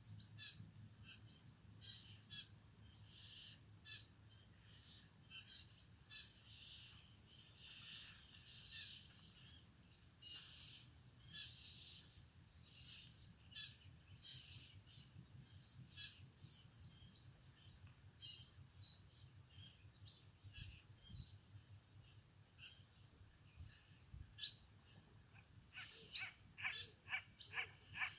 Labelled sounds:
Eurasian Reed Warbler (Acrocephalus scirpaceus)
- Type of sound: begging call